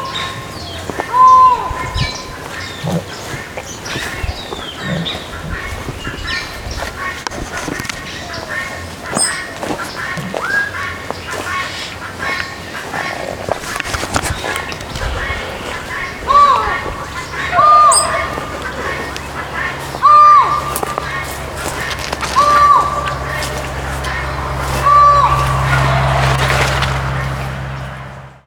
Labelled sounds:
Collared Forest Falcon (Micrastur semitorquatus)
- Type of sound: song